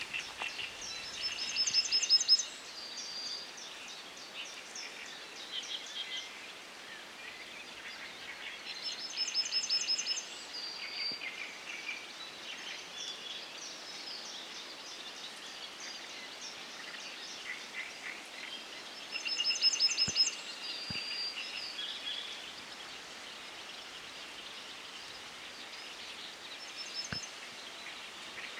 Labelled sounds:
Yellowhammer (Emberiza citrinella)
- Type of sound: song
- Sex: male
- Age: adult
- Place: Polder nahe Stolpe bis zur Brücke, Germany
- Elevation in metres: 0
- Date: 2023-05-26 10:19